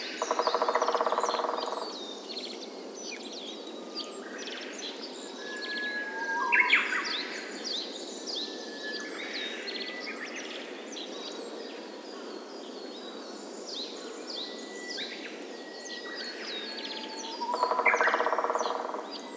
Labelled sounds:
White-backed Woodpecker (Dendrocopos leucotos)
- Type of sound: drumming
- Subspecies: subcirris
- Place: Hamanaka, Akkeshi District, Hokkaido, Japan
- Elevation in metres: 10
- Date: 2019-05-23 07:00